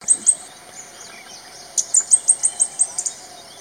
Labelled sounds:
Nilgiri Flowerpecker (Dicaeum concolor)
- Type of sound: song
- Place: North Goa (near Usgao-Ganjem VP), Goa, India
- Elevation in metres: 220
- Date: 2022-03-19 06:00